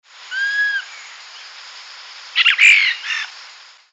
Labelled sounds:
Swainson's Flycatcher (Myiarchus swainsoni)
- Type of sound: song
- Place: Isla Apipe, Corrientes, Argentina
- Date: 1999-10-12